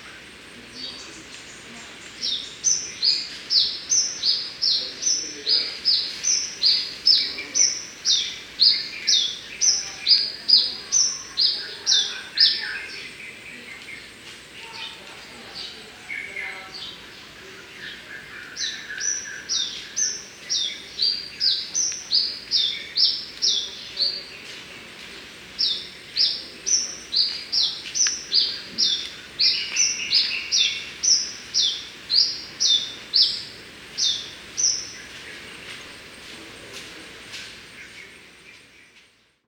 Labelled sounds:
Brown-throated Sunbird (Anthreptes malacensis)